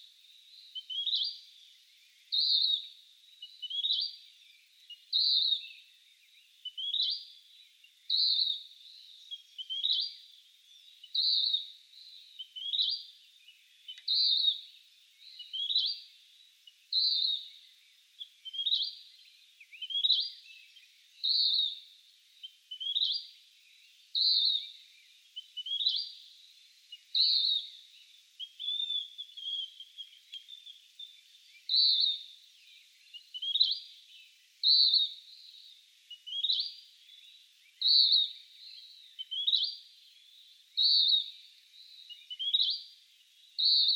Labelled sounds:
Western Wood Pewee (Contopus sordidulus)
- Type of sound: dawn song